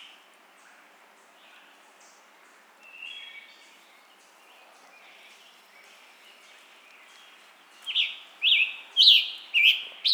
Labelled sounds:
Scarlet Tanager (Piranga olivacea)